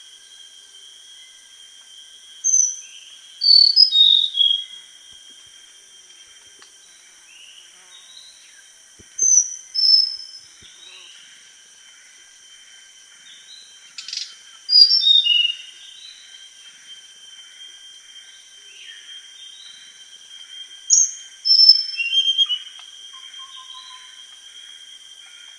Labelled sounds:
Grey-chested Jungle Flycatcher (Cyornis umbratilis)
- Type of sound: song